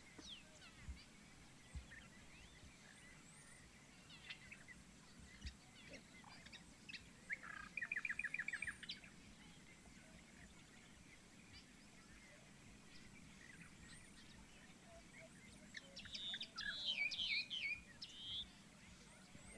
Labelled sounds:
Little Bittern (Ixobrychus minutus)
- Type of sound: call